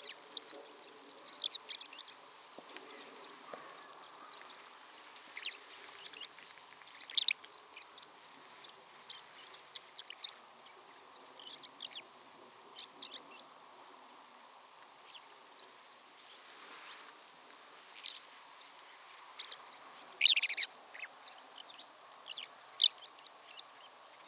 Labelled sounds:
Eurasian Skylark (Alauda arvensis)